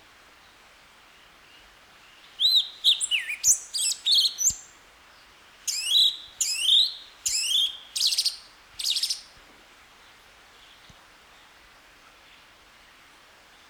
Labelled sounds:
Yellow-legged Thrush (Turdus flavipes)
- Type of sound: song